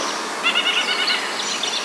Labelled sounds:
White-breasted Nuthatch (Sitta carolinensis)
- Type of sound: call
- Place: Km 260 on Hwy 16 to Yecora, Sonora, Mexico
- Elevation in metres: 1700
- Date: 2015-08-15 07:15